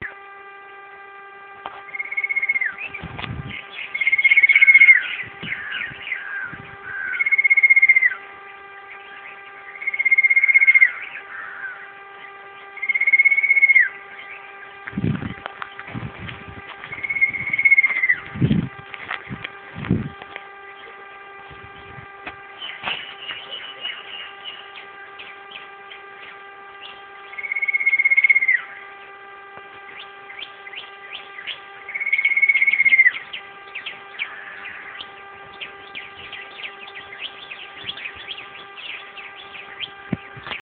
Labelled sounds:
Common Iora (Aegithina tiphia)
- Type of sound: call
- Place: Anaikatti, Coimbatore, Tamil Nadu, India
- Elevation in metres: 850
- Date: 2013-09-05 17:30
- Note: Just hear sound